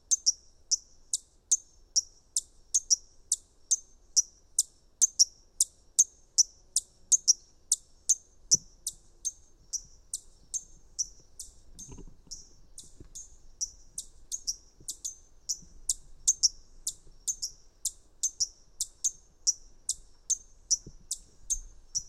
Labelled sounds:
Mexican Violetear (Colibri thalassinus)
- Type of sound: song